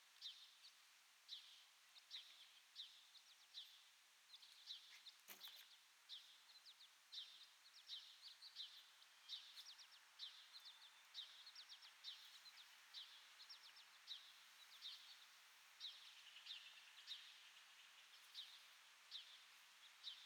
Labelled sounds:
House Sparrow (Passer domesticus)